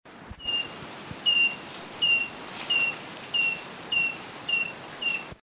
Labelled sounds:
Muisca Antpitta (Grallaria rufula)
- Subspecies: rufula
- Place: PNN Chingaza, Cundinamarca, Colombia
- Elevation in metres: 3400
- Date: 2013-08-03 09:00
- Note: No comments